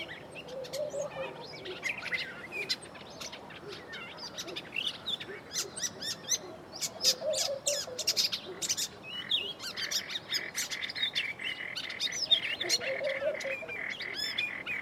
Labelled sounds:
Icterine Warbler (Hippolais icterina)
- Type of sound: song